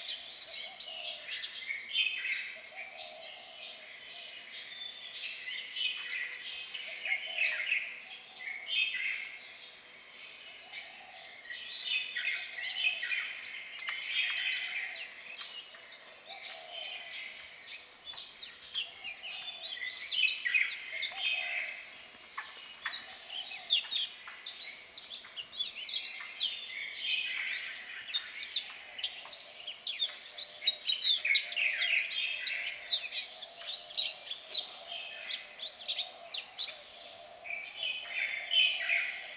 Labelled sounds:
Swinhoe's White-eye (Zosterops simplex)